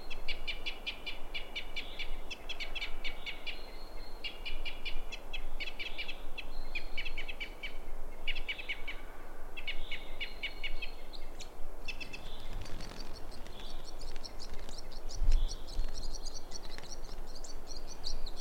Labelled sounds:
Red Crossbill (Loxia curvirostra)